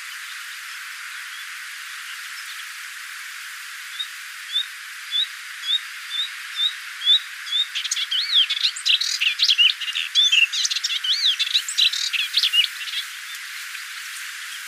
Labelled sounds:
Melodious Warbler (Hippolais polyglotta)
- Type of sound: song